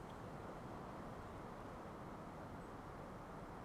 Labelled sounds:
European Robin (Erithacus rubecula)
- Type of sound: nocturnal flight call
- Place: Kabeltromlebakken, Grenen, Skagen, Fredrikshavn Kommune, Denmark
- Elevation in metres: 0
- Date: 2020-08-24 02:13